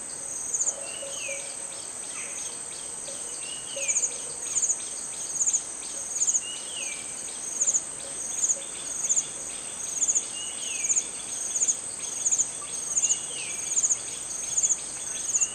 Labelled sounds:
Puff-throated Babbler (Pellorneum ruficeps)
- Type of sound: call